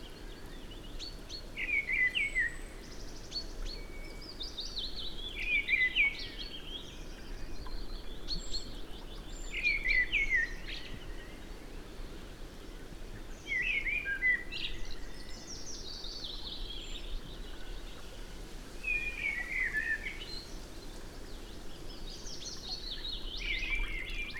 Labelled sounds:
Mistle Thrush (Turdus viscivorus)
- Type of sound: song